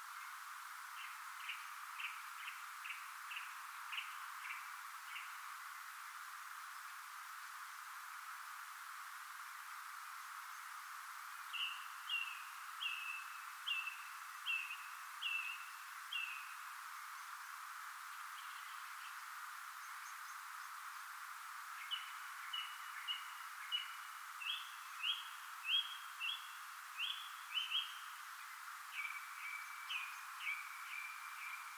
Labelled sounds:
Song Thrush (Turdus philomelos)
- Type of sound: song